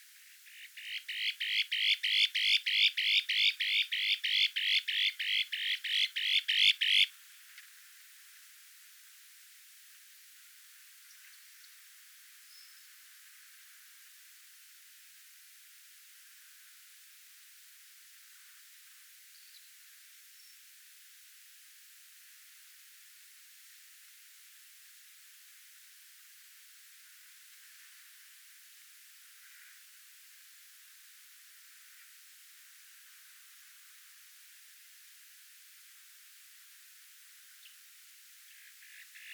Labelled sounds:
Rufous-banded Miner (Geositta rufipennis)
- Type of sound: song
- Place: Caracoles de Villavicencio, Las Heras, Mendoza, Argentina
- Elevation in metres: 2200
- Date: 2018-09-17 11:30
- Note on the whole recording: The bird showed confident with me. I supposed that this song could be used by him as a distractor